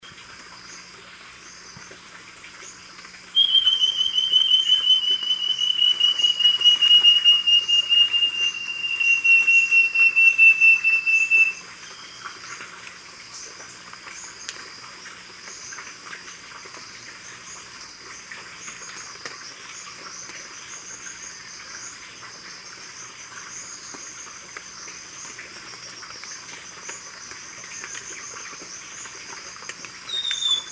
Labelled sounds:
Wing-banded Wren (Microcerculus bambla)
- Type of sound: song
- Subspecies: albigularis
- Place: Napo: km 3 Narupa-Loreto road, Ecuador
- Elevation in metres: 1200
- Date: 1992-10-10 10:15